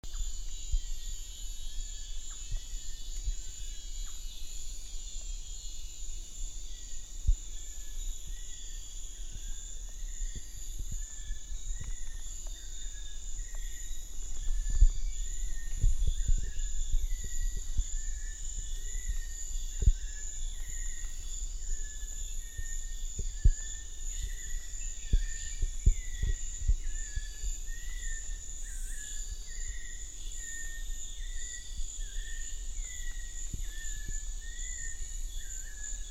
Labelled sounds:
White-necked Thrush (Turdus albicollis)
- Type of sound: song
- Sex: male
- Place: Porto Velho, Rondônia, Brazil
- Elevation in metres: 100
- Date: 2011-02-18 10:00